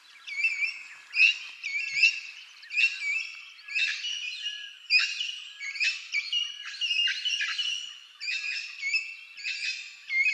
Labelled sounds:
Cape Parrot (Poicephalus robustus)
- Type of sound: call